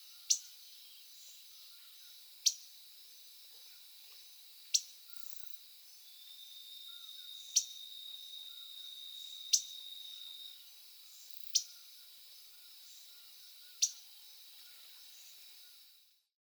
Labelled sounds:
Varied Bunting (Passerina versicolor)
- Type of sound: call